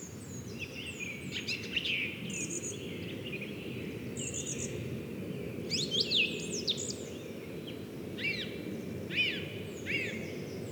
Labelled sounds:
Song Thrush (Turdus philomelos)
- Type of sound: song